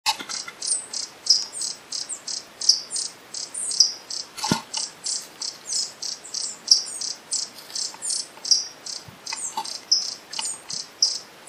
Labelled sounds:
Glittering-throated Emerald (Chionomesa fimbriata)
- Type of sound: song
- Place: Porto Franco, Maranhão Ecopousada Brasil, Brazil
- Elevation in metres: 280
- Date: 2018-07-16 8:03